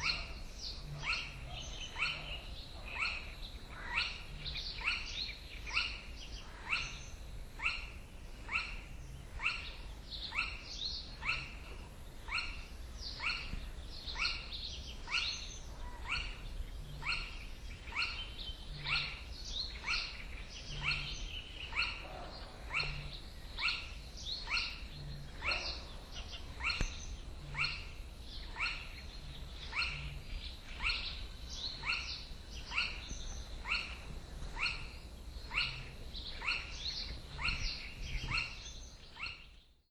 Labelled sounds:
Spotted Crake (Porzana porzana)
- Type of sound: song